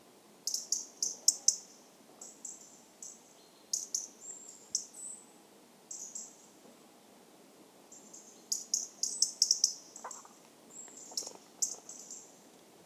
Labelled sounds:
European Robin (Erithacus rubecula)
- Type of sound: call
- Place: Bäcksjön, Umeå, Västerbottens län, Sweden
- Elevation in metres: 70
- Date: 2017-08-19 10:30